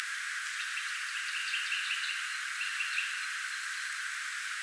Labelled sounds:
Eurasian Nuthatch (Sitta europaea)
- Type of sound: call
- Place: Baikal Ringing Station, Tankhoy, Irkutsk, Russian Federation
- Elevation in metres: 440
- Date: 2018-05-19 17:47